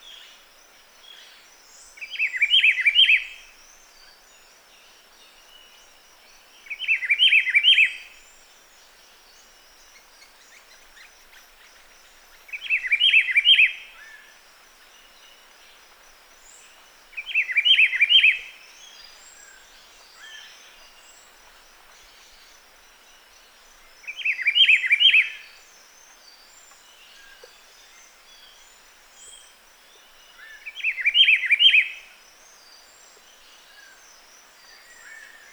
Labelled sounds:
Rufous-browed Peppershrike (Cyclarhis gujanensis)
- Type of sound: canto